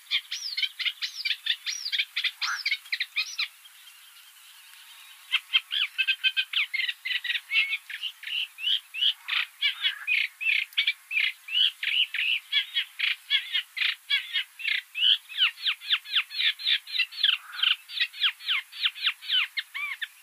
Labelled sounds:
Eurasian Reed Warbler (Acrocephalus scirpaceus)
- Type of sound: song